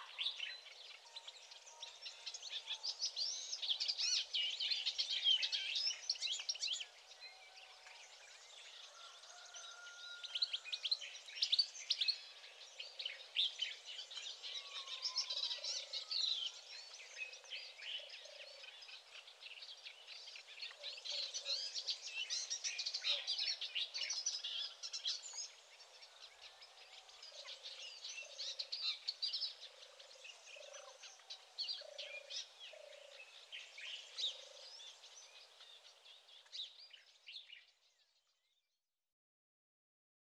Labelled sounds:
Western Olivaceous Warbler (Iduna opaca)
- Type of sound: song